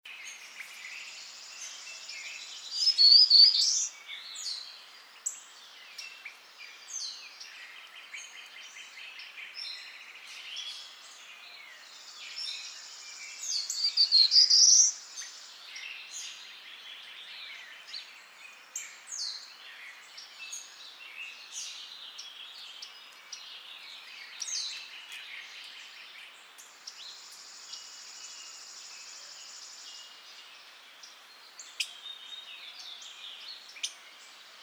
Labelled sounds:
Black-throated Blue Warbler (Setophaga caerulescens)
- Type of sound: call, song
- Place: W Lancaster, Lancaster Co., Pennsylvania, United States
- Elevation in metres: 130
- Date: 2012-05-08 07:45
- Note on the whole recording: Natural song and some think 'thk' calls (mostly after 1:35) from a male foraging 2-4m up in a holly tree in suburban neighborhood